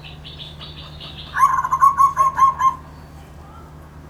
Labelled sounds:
Zebra Dove (Geopelia striata)
- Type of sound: song
- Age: adult
- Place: Ko Kret (near Tambon Ko Kret), Amphoe Pak Kret, Chang Wat Nonthaburi, Thailand
- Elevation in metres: 0
- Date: 2023-11-30 15:30